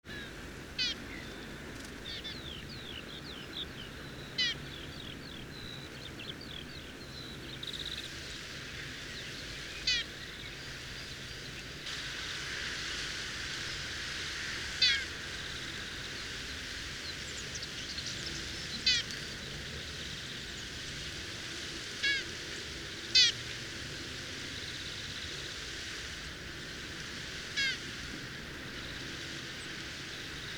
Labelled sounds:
White-fronted Chat (Epthianura albifrons)
- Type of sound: call
- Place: Portarlington, Geelong, Australia
- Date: 2011-12-20 20:29